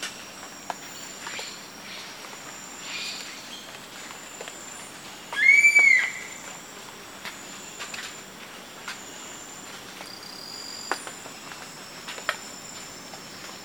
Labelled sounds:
Plumbeous Hawk (Cryptoleucopteryx plumbea)